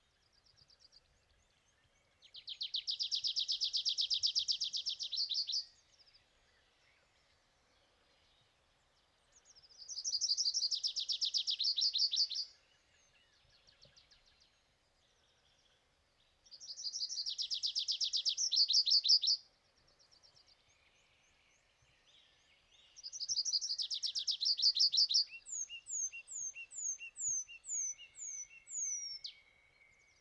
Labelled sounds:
Tree Pipit (Anthus trivialis)
- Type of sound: song, subsong
- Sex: male
- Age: adult
- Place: Arrondissement de Montbard (near Montigny-sur-Armançon), Côte-d'Or, Bourgogne-Franche-Comté, France
- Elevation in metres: 320
- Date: 2023-04-16 07:45
- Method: in the hand